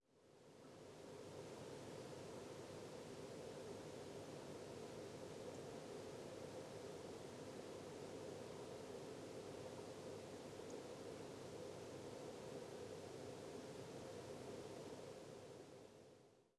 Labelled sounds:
Little Bunting (Emberiza pusilla)
- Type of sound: nocturnal flight call
- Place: Landsort, Nynäshamn Municipality, Stockholms län, Sweden
- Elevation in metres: 10
- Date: 2023-10-10 05:30